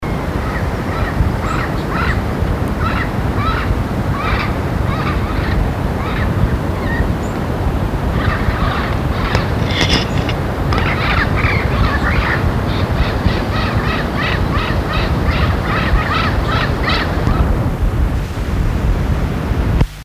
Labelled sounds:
Vinaceous-breasted Amazon (Amazona vinacea)
- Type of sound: call
- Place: San Pedro, Misiones, Argentina
- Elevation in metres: 700
- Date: 2001-04-28
- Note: grupo de 11 en eucaliptus